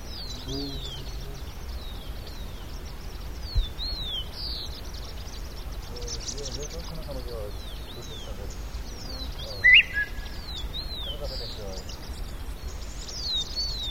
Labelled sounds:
Huayco Tinamou (Rhynchotus maculicollis)
- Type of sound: song